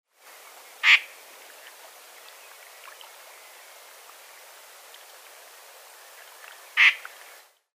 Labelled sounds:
Clamorous Reed Warbler (Acrocephalus stentoreus)
- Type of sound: call
- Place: Barr al Hikman, Oman
- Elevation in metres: 0
- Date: 2012-12-07 07:00